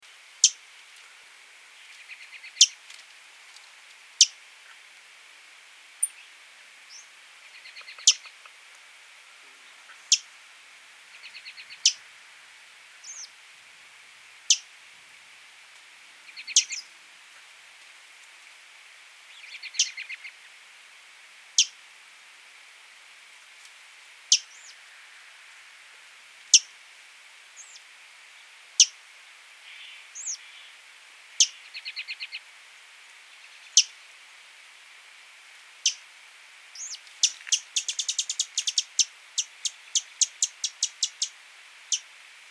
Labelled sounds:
Slate-colored Fox Sparrow (Passerella schistacea)
- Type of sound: song
- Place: Grand Mesa--south slope, (near Cedaredge), Delta County, Colorado, United States
- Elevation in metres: 2700
- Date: 2015-04-22 08:56